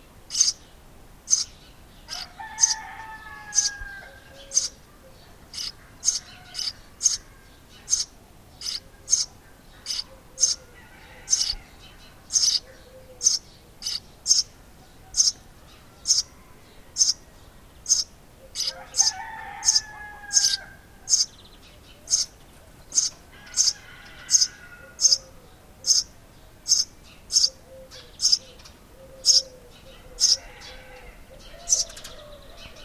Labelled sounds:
Eurasian Tree Sparrow (Passer montanus)